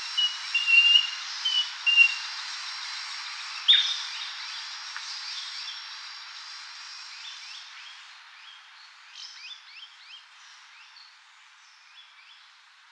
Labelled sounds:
Cinereous Mourner (Laniocera hypopyrra)
- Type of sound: song